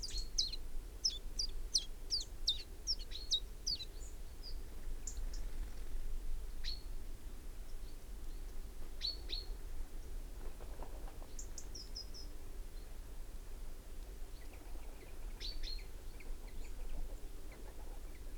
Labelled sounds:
Common Chiffchaff (Phylloscopus collybita)